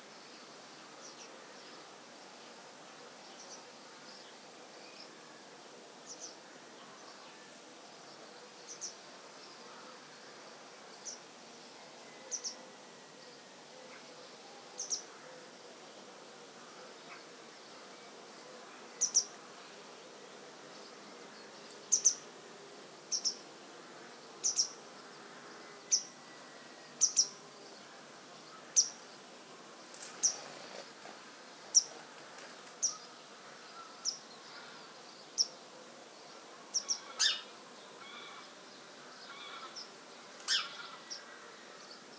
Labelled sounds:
Grey Wagtail (Motacilla cinerea)
- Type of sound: call, flight call
- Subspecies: cinerea
- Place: Knott End-on-Sea, Fylde, Lancashire, England, United Kingdom
- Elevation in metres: 0
- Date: 2017-05-26 05:36